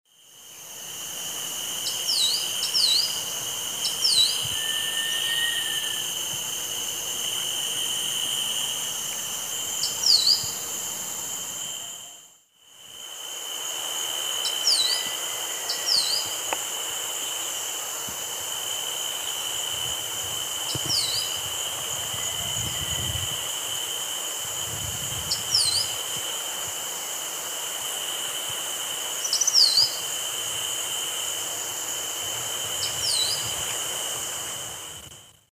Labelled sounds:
Spot-tailed Nightjar (Hydropsalis maculicaudus)
- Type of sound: song
- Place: San Martín: Morro de Calzada, ca. 15 km E of Rioja, Peru
- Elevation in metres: 1000